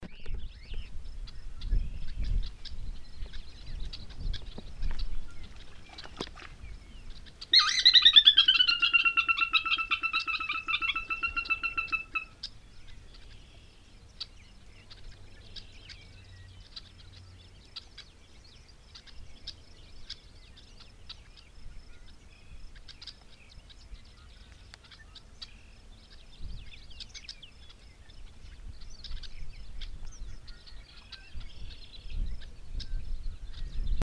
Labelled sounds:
Sora (Porzana carolina)
- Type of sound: song
- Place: Bowdoin National Wildlife Refuge, Phillips Co., Montana, United States
- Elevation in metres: 700
- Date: 2015-05-29 10:46